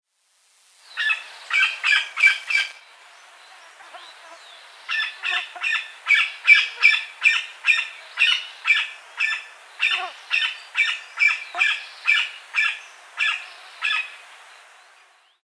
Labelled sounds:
Campo Flicker (Colaptes campestris)
- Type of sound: song
- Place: Saladillo, Buenos Aires, Argentina